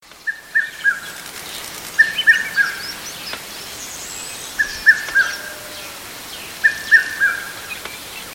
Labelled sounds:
Red-chested Cuckoo (Cuculus solitarius)
- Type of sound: call
- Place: Somerset East, Western District, Eastern Cape, South Africa
- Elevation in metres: 600
- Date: 2017-09-28 12:00